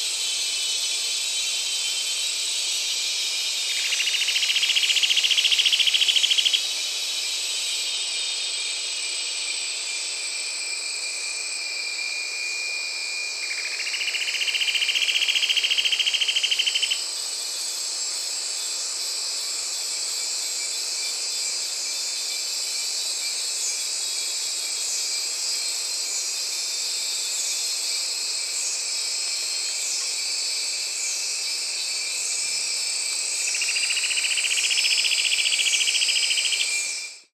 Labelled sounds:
Chestnut-belted Gnateater (Conopophaga aurita)
- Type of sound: song